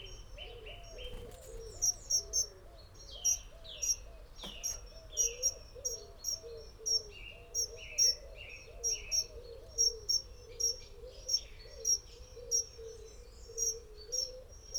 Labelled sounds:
Dunnock (Prunella modularis)
- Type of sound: call
- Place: Ryedale District (near Helperthorpe), North Yorkshire, England, United Kingdom
- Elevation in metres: 80
- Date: 2023-02-07 07:23